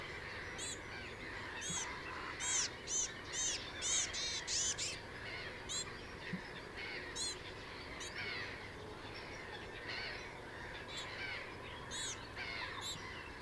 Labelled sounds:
Willow Tit (Poecile montanus)
- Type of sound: call
- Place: Hensies, Hainaut, Wallonie, Belgium
- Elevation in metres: 20
- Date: 2020-04-12 08:00
- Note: 2 birds calling while feeding in a Willow. HP filter 500Hz -6dB. Telinga Pro 5 + H5N